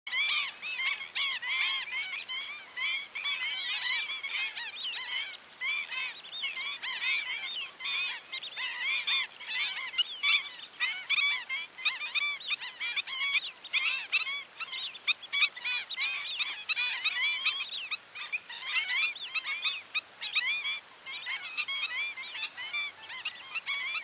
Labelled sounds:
Black-winged Stilt (Himantopus himantopus)
- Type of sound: call
- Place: brazo del este, sevilla, andalucía, Spain
- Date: 2015-10-21
- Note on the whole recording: Grabado en una tabla de arroz encharcada tras la cosecha. El ecosistema consiste en un conjunto de tablas de cultivo de arroz junto con su complejo sistema de canales de irrigación. Éstos están provistos de un buen manto de vegetación riparia pero la desecación cada vez más frecuente del lugar así como el sobrepastoreo están haciendo que el eneal sea sustituído por tarajal. Además quedan algunas zonas áridas y algunos restos de mantos de almajo